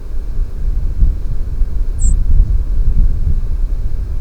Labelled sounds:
White-throated Sparrow (Zonotrichia albicollis)
- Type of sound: nocturnal flight call
- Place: Township Of Cavan Monaghan (near Millbrook), Peterborough County, Ontario, Canada
- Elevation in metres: 260
- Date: 2022-10-15 02:30
- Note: Some wind noise in background